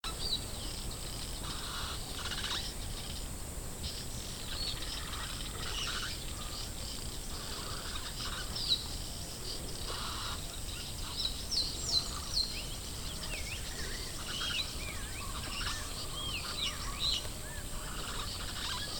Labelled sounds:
Long-tailed Glossy Starling (Lamprotornis caudatus)
- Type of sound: call, song
- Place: Mole Park HQ waterhole, West Gonja, Northern Region, Ghana
- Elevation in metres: 140
- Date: 2022-04-03 10:00
- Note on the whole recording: Singing really well from shrubby bushes near the waterhole, I was surprised at the variety of notes